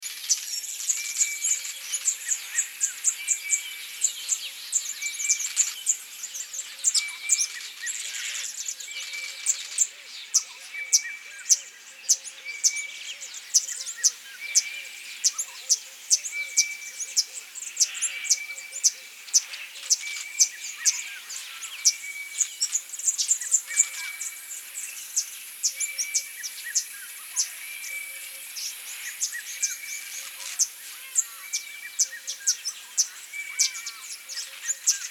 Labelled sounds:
Red-collared Widowbird (Euplectes ardens)
- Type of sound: song, colony, many males calling and giving song
- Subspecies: ardens
- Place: Marshes near Amahlathi Local Municipality (near Stutterheim), Amatole, Eastern Cape, South Africa
- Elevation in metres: 900
- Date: 2019-11-14 05:22